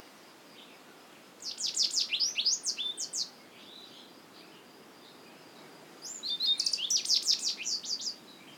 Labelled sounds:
American Goldfinch (Spinus tristis)
- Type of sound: song
- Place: Manomet Bird Observatory, Manomet, Plymouth County, Massachusetts, United States
- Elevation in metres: 20
- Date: 2010-05-10